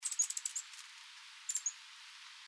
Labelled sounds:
Broad-billed Hummingbird (Cynanthus latirostris)
- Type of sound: high-pitched flight chatter
- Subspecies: magicus
- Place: Portal, Arizona, United States
- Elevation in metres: 1400
- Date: 2012-08-05 17:35